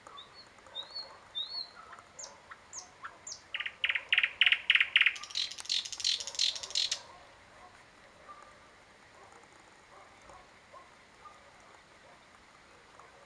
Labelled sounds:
Thrush Nightingale (Luscinia luscinia)
- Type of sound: song